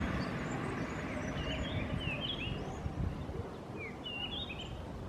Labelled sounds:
Cape Robin-Chat (Cossypha caffra)
- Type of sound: song
- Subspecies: caffra
- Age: adult
- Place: City of Cape Town (near Cape Town), City of Cape Town Metropolitan Municipality, Western Cape, South Africa
- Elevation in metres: 110
- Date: 2023-03-10 08:30